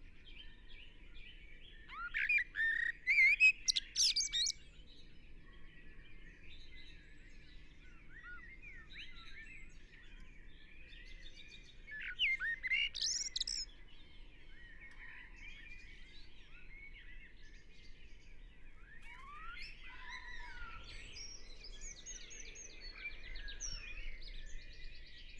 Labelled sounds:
Common Blackbird (Turdus merula)
- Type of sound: song